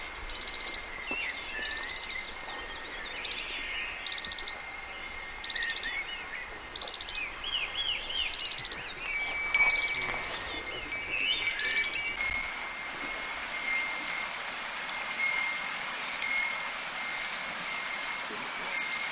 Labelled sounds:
Rufous-breasted Accentor (Prunella strophiata)
- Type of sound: call
- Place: Beishan National Forest Park, Haidong, Qinghai, China
- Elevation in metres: 3200
- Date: 2014-07-01 10:00